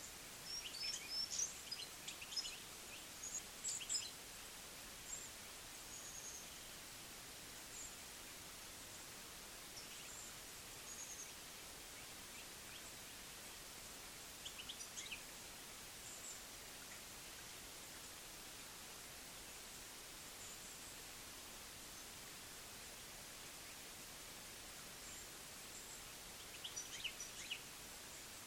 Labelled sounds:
European Goldfinch (Carduelis carduelis)